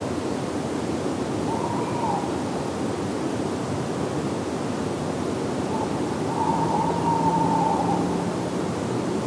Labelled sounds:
Tawny Owl (Strix aluco)
- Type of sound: song
- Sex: male
- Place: Augsburg, Siebentischwald, Siebenbrunner Quellflur (north), Germany
- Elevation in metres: 490
- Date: 2012-12-24 17:00
- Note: In mixed forest by a open area - sound was trapped ...habi: '7-que.North hl.aben'